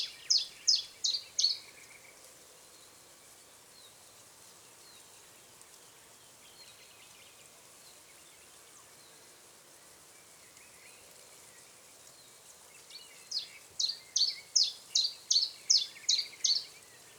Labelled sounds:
Common Chiffchaff (Phylloscopus collybita)
- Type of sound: song